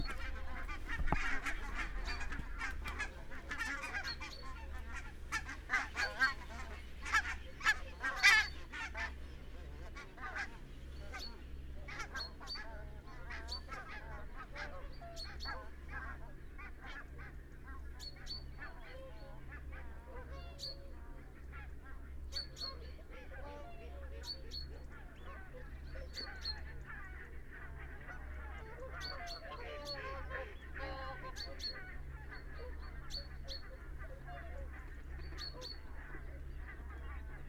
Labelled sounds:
Barnacle Goose (Branta leucopsis)
- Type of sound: call
- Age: adult
- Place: Caerlaverock WWT, Dumfriesshire, Scotland, United Kingdom
- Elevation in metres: 10
- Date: 2022-01-31 08:17